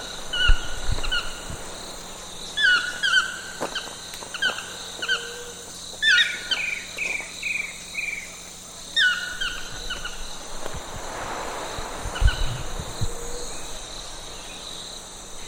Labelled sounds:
Yellow-throated Toucan (Ramphastos ambiguus)
- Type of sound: Call